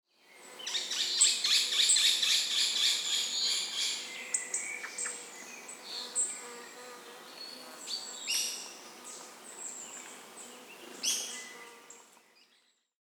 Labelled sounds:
Great Spotted Woodpecker (Dendrocopos major)
- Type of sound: call
- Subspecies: poelzami
- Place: Ziarat, Golestan Province, Iran
- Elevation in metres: 1200
- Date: 2022-04-27 13:15